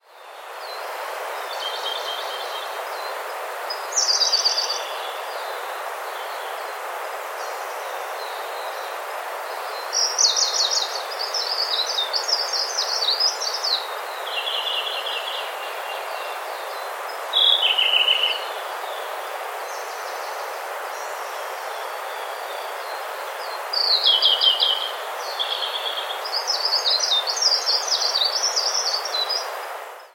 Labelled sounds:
Two-barred Warbler (Phylloscopus plumbeitarsus)
- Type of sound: song
- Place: Road to Teplie Ozera, Irkutsk Oblast, Russian Federation
- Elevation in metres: 480
- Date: 2019-06-01 05:00